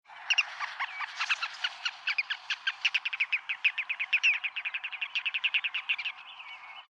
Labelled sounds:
Ruddy Turnstone (Arenaria interpres)
- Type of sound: flight call
- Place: Lauwersmeer, Friesland, Netherlands
- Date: 2007-05-18 09:20
- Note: Four birds in flight